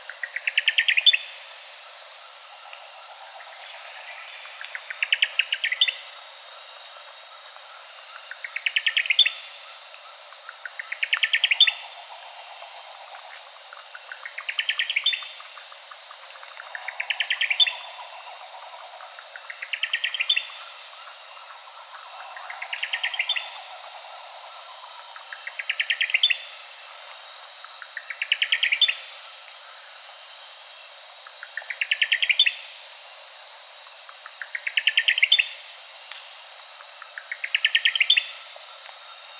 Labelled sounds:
Buff-collared Nightjar (Antrostomus ridgwayi)
- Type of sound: song